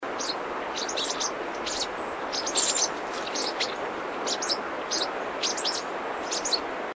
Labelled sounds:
Green-tailed Sunbird (Aethopyga nipalensis)
- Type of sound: call, song
- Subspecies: koelzi
- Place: Yangkhil Resort, Trongsa, Bhutan
- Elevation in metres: 2100
- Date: 2012-11-06 11:00
- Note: Male singing at a few flowering cherry trees at the edge of town. There were several males and females here feeding on nectar